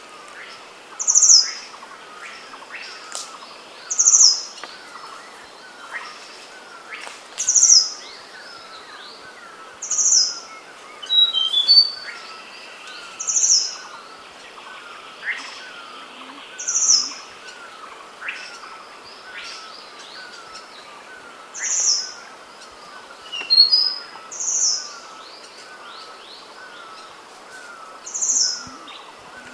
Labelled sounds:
Rufous-faced Warbler (Abroscopus albogularis)
- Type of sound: song
- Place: Eaglenest below Bompu Camp, India
- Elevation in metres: 900
- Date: 2017-03-05 07:30